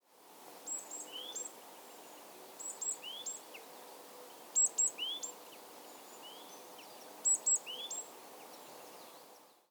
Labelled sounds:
Great Tit (Parus major)
- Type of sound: call
- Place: Frastanz, Feldkirch, Vorarlberg, Austria
- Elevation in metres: 1000
- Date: 2022-01-16 09:00